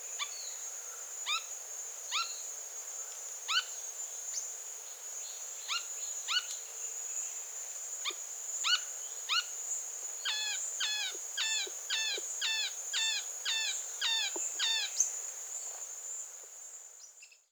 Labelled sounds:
Ochre-bellied Flycatcher (Mionectes oleagineus)